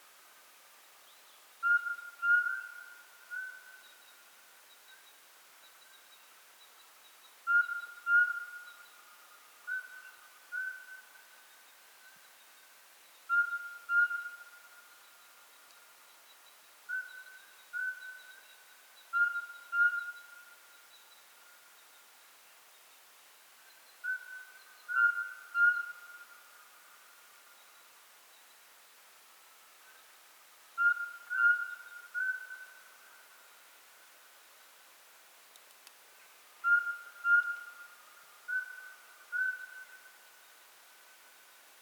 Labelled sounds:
Mountain Scops Owl (Otus spilocephalus)
- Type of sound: song